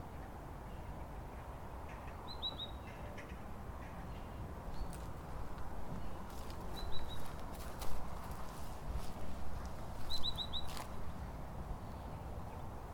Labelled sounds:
Great Tit (Parus major)
- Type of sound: call